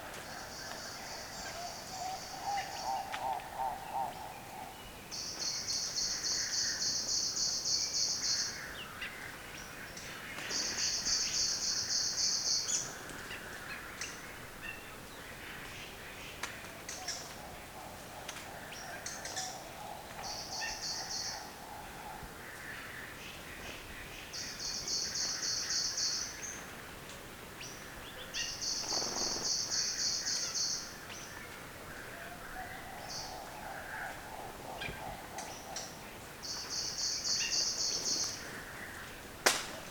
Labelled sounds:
Chapin's Apalis (Apalis chapini)
- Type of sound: song
- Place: Suni camp, Chita Forest, southern Udzungwa Scarp, Tanzania
- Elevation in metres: 1530
- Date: 2019-07-08 08:19